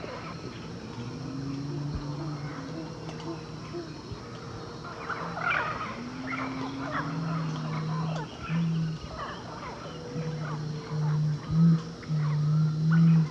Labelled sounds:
Bare-faced Curassow (Crax fasciolata)
- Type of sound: song